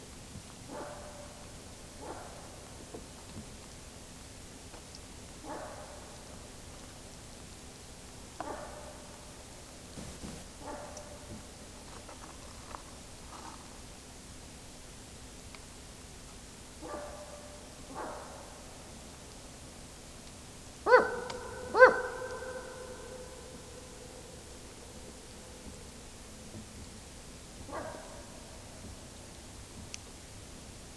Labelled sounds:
Ural Owl (Strix uralensis)
- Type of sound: alarm call
- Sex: female
- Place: Östervålaområdet, Uppland, Sweden
- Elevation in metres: 60
- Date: 2021-03-15 22:05
- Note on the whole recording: Cat fight. In human tounge: "Get your dirty wings off my man" "F** you. I don't see your name on this land"